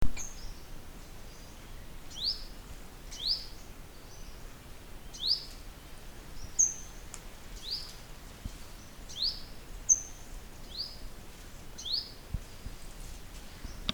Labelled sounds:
Olive-backed Sunbird (Cinnyris jugularis)
- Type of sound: call
- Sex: male
- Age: adult
- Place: Kawlin (near Taungbon), Katha, Sagaing Region, Myanmar
- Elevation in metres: 320
- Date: 2019-01-16 08:30